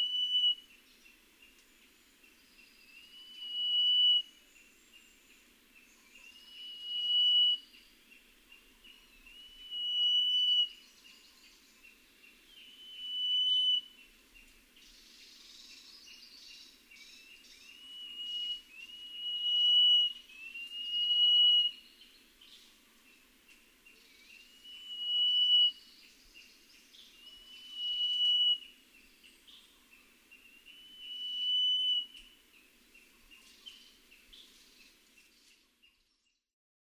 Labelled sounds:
Crossley's Vanga (Mystacornis crossleyi)
- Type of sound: song